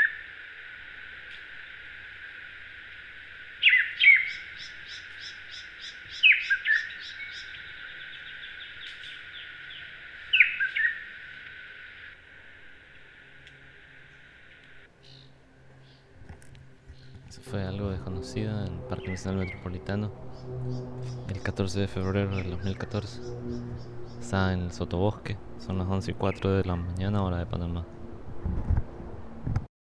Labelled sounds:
Rosy Thrush-tanager (Rhodinocichla rosea)
- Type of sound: song